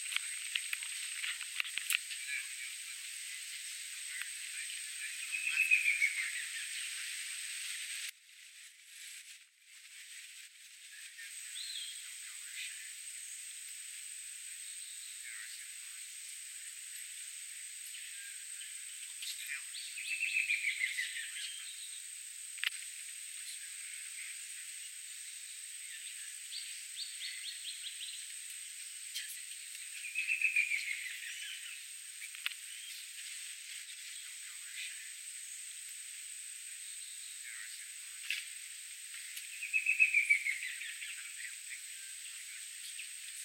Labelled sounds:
Todd's Antwren (Herpsilochmus stictocephalus)
- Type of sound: song
- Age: adult
- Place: Potaro-Siparuni, Guyana
- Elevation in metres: 90
- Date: 2020-01-23 15:40
- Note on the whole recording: Six calls from single individual, recorded from the second stop on the canopy walkway